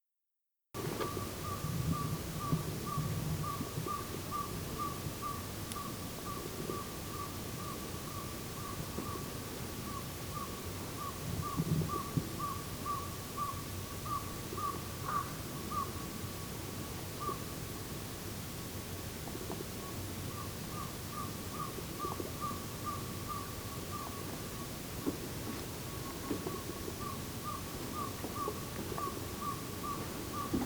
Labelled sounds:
Northern Saw-whet Owl (Aegolius acadicus)
- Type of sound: call